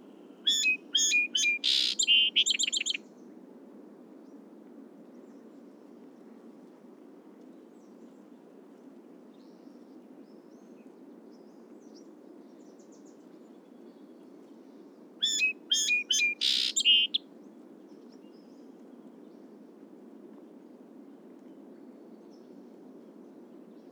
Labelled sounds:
Song Sparrow (Melospiza melodia)
- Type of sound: song